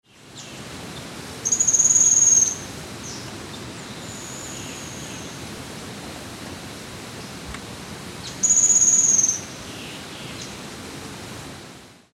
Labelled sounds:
Ocellated Piculet (Picumnus dorbignyanus)
- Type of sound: call
- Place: Jujuy: 4 km WNW monolith in PN Calilegua, Argentina
- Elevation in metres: 1500
- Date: 2000-02-04 09:00
- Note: Tape ref. (A 235-240)